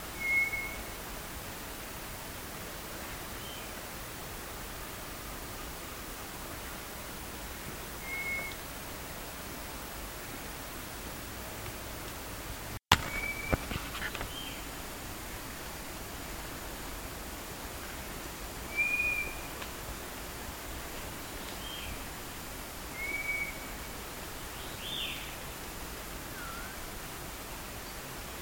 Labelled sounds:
White's Thrush (Zoothera aurea)
- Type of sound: song
- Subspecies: dauma
- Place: Ren’ai Township, Nantou County, Taiwan Province, Taiwan
- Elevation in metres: 2200
- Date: 2015-08-15 05:00